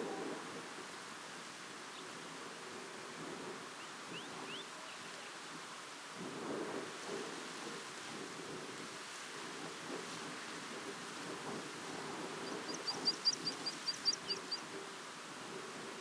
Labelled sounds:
Meadow Pipit (Anthus pratensis)